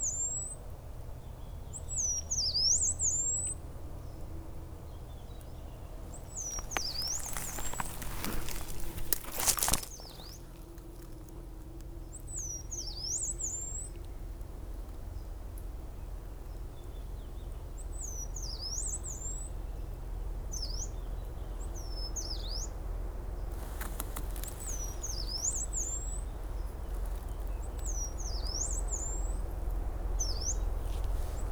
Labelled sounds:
Yellow-browed Warbler (Phylloscopus inornatus)